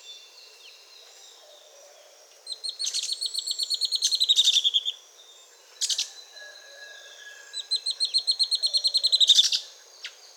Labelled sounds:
Rufous-faced Antbird (Myrmelastes rufifacies)